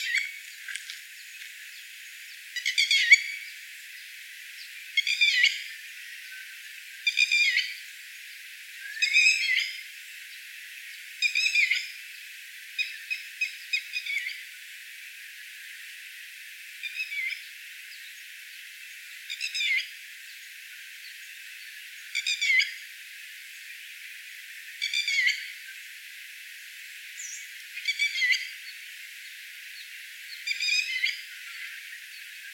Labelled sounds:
Red-wattled Lapwing (Vanellus indicus)